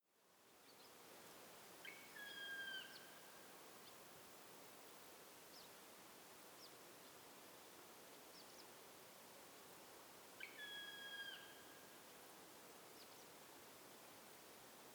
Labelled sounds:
Black Woodpecker (Dryocopus martius)
- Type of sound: call
- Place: Gmina Wyry (near Wyry), Powiat mikołowski, Śląskie, Poland
- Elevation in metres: 260
- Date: 2020-09-08 17:10
- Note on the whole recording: Call of a distant bird, coniferous forest, high pass filter 1000 Hz 6 dB, MKE 600, ZOOM H5